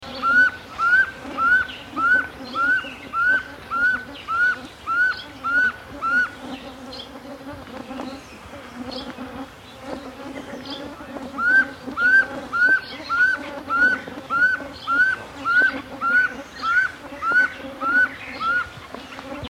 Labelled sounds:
Common Scimitarbill (Rhinopomastus cyanomelas)
- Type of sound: call
- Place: Augrabies Falls National Park, Northern Cape, South Africa
- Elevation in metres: 553
- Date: 2003-09-18